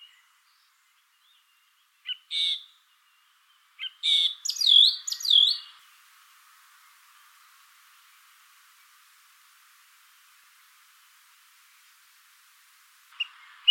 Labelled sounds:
Song Thrush (Turdus philomelos)
- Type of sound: song